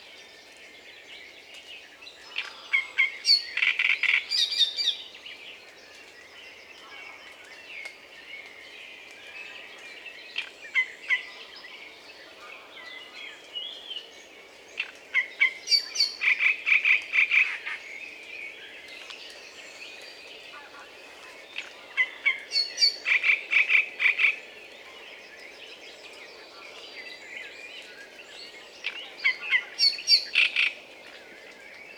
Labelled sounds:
Great Reed Warbler (Acrocephalus arundinaceus)
- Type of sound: song